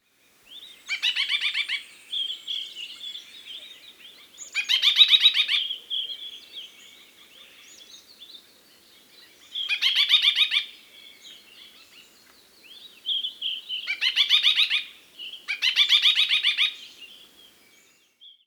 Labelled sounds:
Himalayan White-browed Rosefinch (Carpodacus thura)
- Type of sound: call
- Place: Sindhupalchok (near Helambu), Bagmati, Central Region, Nepal
- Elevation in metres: 3500
- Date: 2013-03-25 09:00